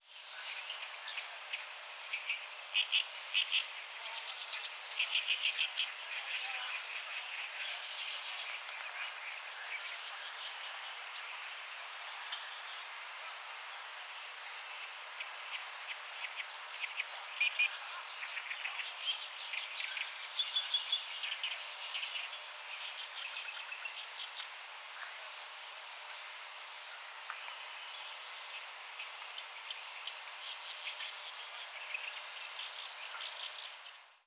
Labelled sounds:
Baikal Bush Warbler (Locustella davidi)
- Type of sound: song
- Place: 大宁水库及其东部永定河废弃河道, Beijing, China
- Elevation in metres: 60
- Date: 2023-06-11 08:55